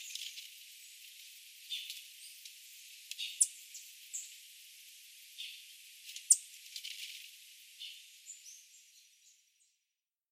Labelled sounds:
Rufous-throated Tanager (Ixothraupis rufigula)
- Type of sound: call